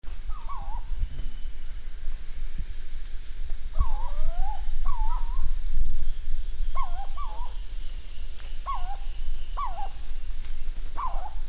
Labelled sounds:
Purple-throated Fruitcrow (Querula purpurata)
- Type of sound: song
- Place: Yachana New Lodge, Provincia de Napo, Ecuador
- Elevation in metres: 360
- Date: 2019-01-27 07:00